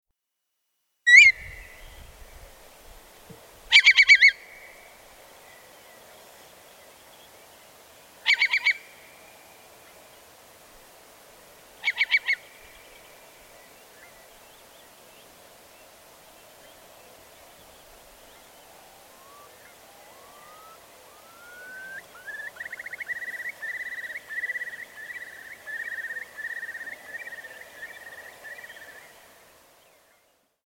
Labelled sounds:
Eurasian Curlew (Numenius arquata)
- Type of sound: alarm call
- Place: Eksjö, Jönköping County, Sweden
- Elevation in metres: 100
- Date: 2011-06-04 22:30